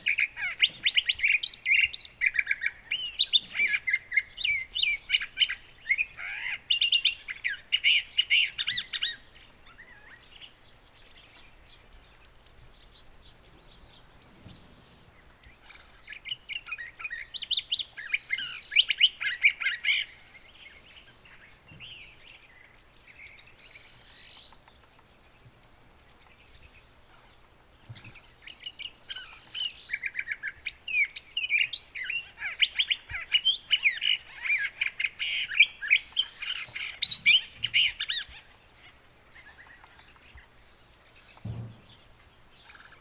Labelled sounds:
Curve-billed Thrasher (Toxostoma curvirostre)
- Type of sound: song